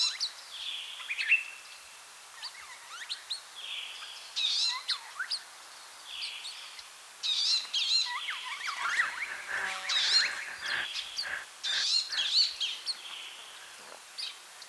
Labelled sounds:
Palestine Sunbird (Cinnyris osea)